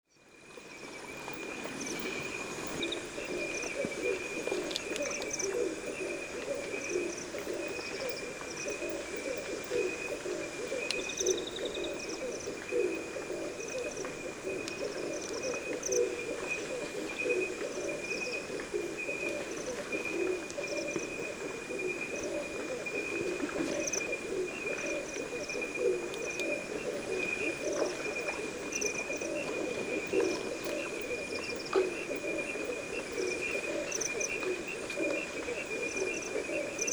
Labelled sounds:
Nkulengu Rail (Himantornis haematopus)
- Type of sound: song
- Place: Kalakpa Forest, Ghana
- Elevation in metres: 70
- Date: 2017-11-14 17:56